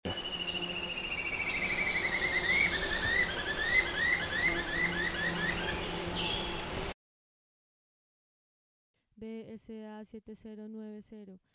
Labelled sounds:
Brown-billed Scythebill (Campylorhamphus pusillus)
- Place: PNN Cueva de los Guácharos, Colombia
- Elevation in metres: 1810
- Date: 2000-01-11